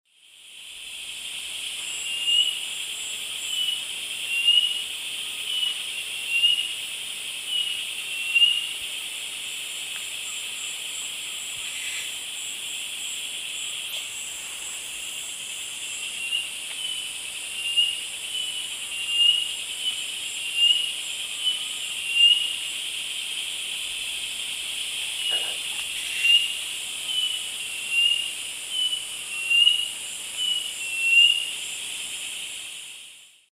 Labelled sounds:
Cinereous Mourner (Laniocera hypopyrra)
- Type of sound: song
- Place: Orellana: 'Yuturi Lodge', s-bank Río Napo, Ecuador
- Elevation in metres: 220